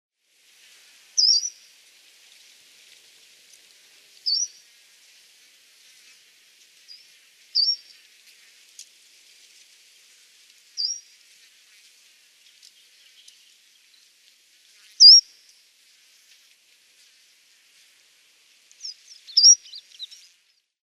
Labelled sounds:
Malachite Sunbird (Nectarinia famosa)